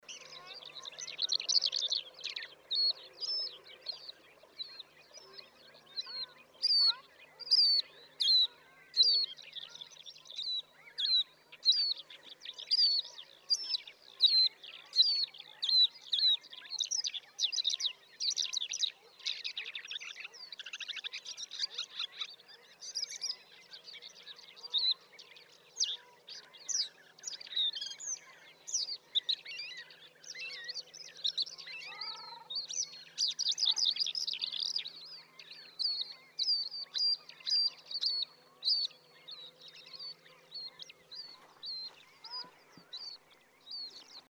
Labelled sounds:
Asian Short-toed Lark (Alaudala cheleensis)
- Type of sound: ground display
- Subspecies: cheleensis
- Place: Terkhiin Tsagaan Nuur, Mongolia
- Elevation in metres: 2100
- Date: 2013-06-09 5:18